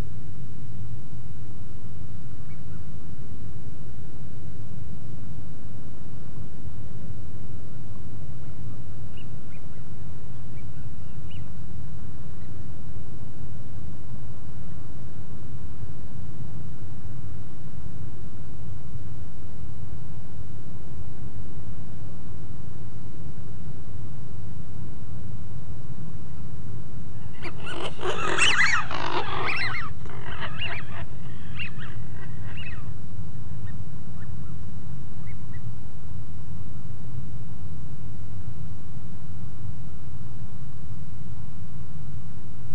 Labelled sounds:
Eurasian Wigeon (Mareca penelope)
- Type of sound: nocturnal flight call